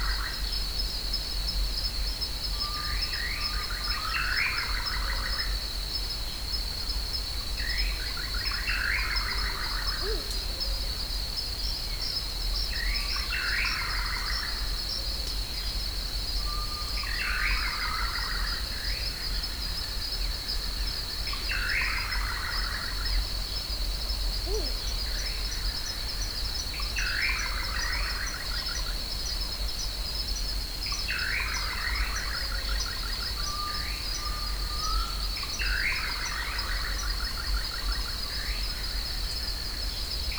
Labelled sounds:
Black-banded Owl (Strix huhula)
- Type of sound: song